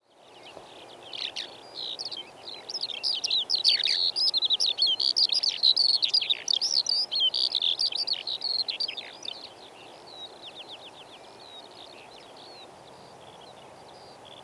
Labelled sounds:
Eurasian Skylark (Alauda arvensis)
- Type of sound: song
- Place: Pikla, Pärnu maakond, Estonia
- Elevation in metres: 0
- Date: 2023-05-12 10:00